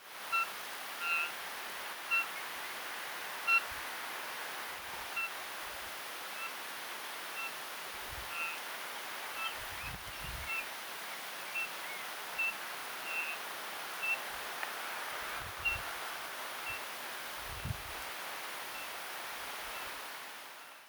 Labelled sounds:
Temminck's Courser (Cursorius temminckii)
- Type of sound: flight call
- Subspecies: temminckii
- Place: Fields NE of Lac Rose, Dakar, Senegal
- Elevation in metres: 0
- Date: 2018-06-23 12:30
- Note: Part of a long series of calls given in display flight. Wind noise partially filtered out